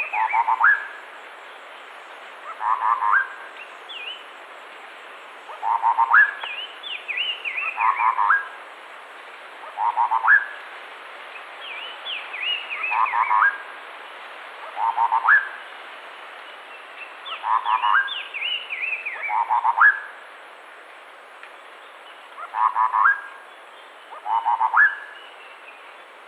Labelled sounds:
White-browed Scimitar Babbler (Pomatorhinus schisticeps)